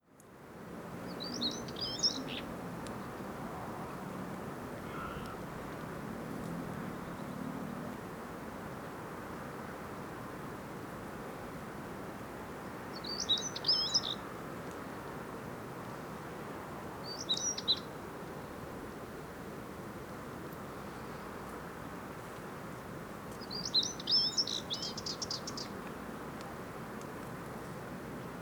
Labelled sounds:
European Stonechat (Saxicola rubicola)
- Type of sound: song
- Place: Cabanas de Tavira (near Tavira), Tavira, Faro, Portugal
- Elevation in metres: 0
- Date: 2020-01-16 16:48